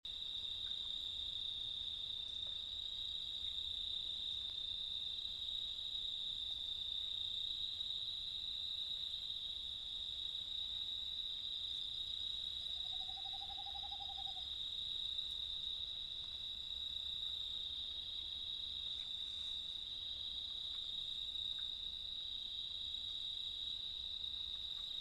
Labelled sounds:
'Santa Marta' Screech-Owl (Megascops sp)
- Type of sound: song
- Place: El Dorado Lodge, Santa Marta, Magdalena, Colombia
- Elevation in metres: 1900
- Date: 2016-04-04 20:00
- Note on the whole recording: Just below the lodge on the trail going downhill from the cabins